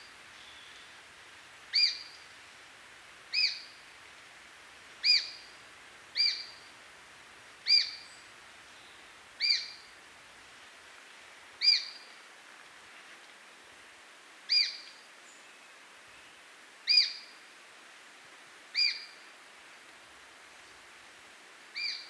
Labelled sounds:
Silvery-flanked Antwren (Myrmotherula luctuosa)
- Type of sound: call